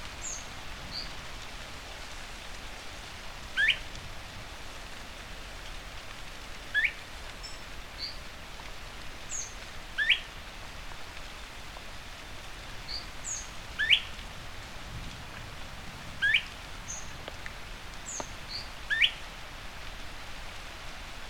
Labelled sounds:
Blue-backed Manakin (Chiroxiphia pareola)
- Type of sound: song